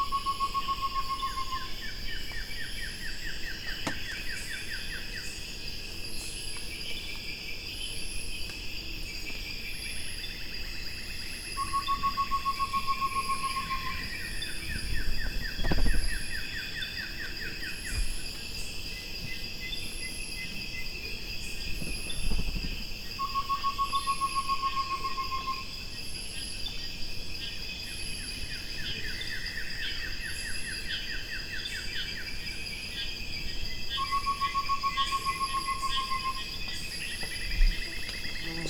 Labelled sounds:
Amazonian Pygmy Owl (Glaucidium hardyi)
- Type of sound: song